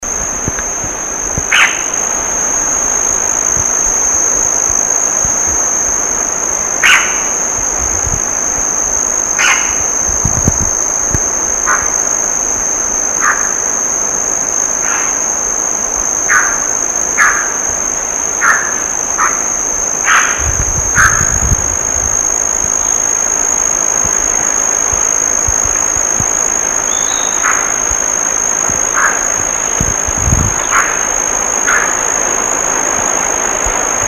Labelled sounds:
Band-tailed Oropendola (Cacicus latirostris)
- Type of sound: call
- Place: Rio Purus, state of Acre, Brazil
- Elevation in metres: 100
- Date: 2007-08-18 09:00